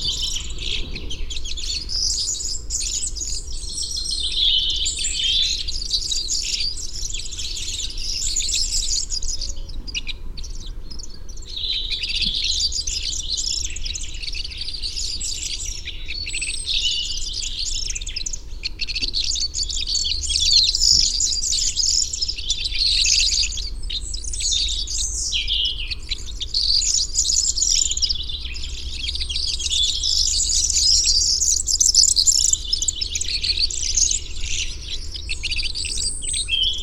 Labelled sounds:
Corn Bunting (Emberiza calandra)